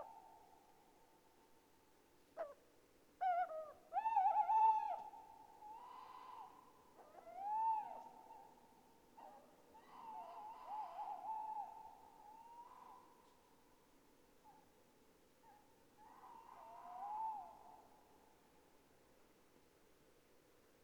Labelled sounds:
Tawny Owl (Strix aluco)